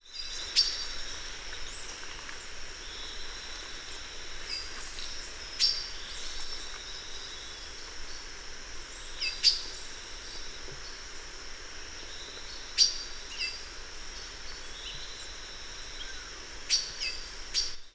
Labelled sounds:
Silver-beaked Tanager (Ramphocelus carbo)
- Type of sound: call
- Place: Wild Sumaco Lodge, Cantón Archidona, Napo, Ecuador
- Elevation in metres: 1500
- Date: 2024-03-07 10:33